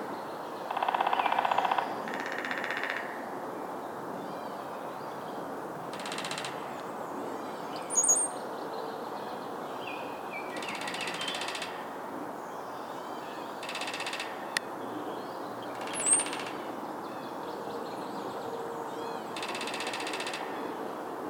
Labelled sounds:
Downy Woodpecker (Dryobates pubescens)
- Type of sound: drumming